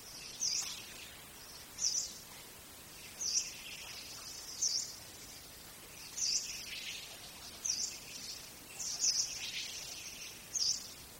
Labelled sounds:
Yellow-browed Warbler (Phylloscopus inornatus)
- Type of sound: call
- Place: (Phnom Aoral) ឃុំ ត្រពាំងជោ, ស្រុកឱរ៉ាល់, ខេត្តកំពង់ស្ពឺ, Cambodia
- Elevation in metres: 1700
- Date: 2015-02-14 10:30